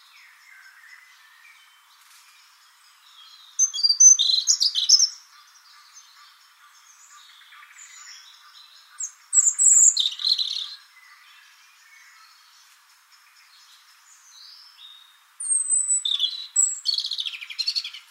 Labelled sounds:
European Robin (Erithacus rubecula)
- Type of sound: song